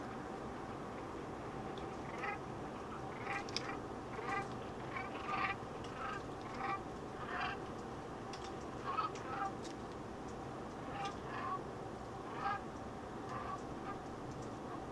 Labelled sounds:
Brant Goose (Branta bernicla)
- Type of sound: flight call, nocturnal flight call
- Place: Ireland (near Cork), Cork City, County Cork, Ireland
- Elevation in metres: 30
- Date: 2020-11-03 22:30
- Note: small flock, 1st garden record, not common bird in the area . lsp1, dodotronic